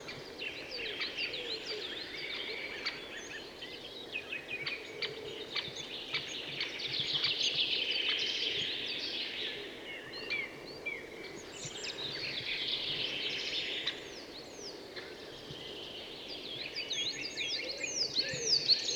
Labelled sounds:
Great Spotted Woodpecker (Dendrocopos major)
- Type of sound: call
- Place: Bellefontaine, Jura, Bourgogne-Franche-Comté, France
- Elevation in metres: 1300
- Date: 2021-04-19 06:30